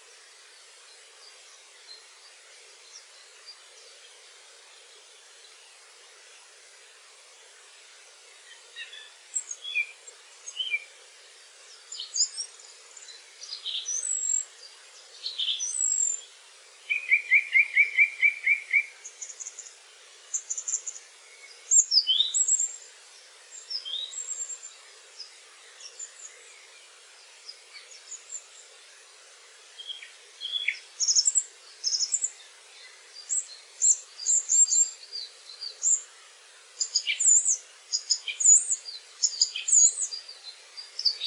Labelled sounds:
Song Thrush (Turdus philomelos)
- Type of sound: song